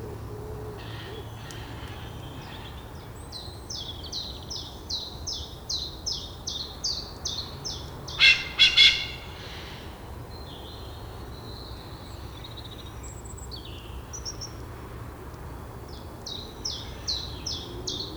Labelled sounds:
Lady Amherst's Pheasant (Chrysolophus amherstiae)
- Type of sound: call